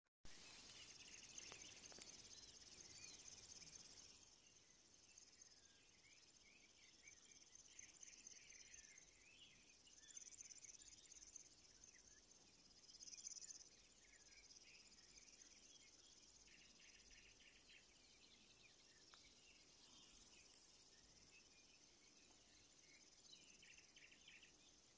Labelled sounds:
River Warbler (Locustella fluviatilis)
- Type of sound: song
- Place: Kaga, Linköping Municipality, Östergötlands län, Sweden
- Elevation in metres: 40
- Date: 2020-06-20 03:03